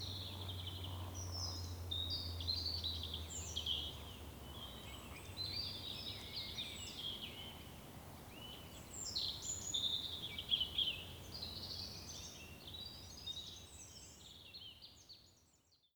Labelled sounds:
Eurasian Woodcock (Scolopax rusticola)
- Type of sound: song